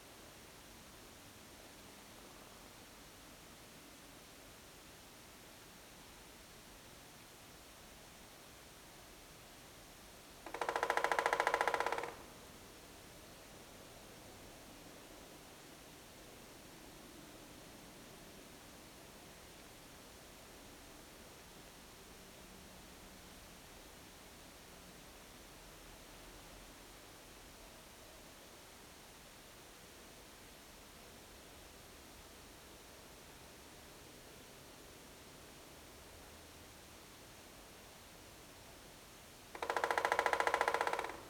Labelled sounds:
Eurasian Three-toed Woodpecker (Picoides tridactylus)
- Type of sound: drumming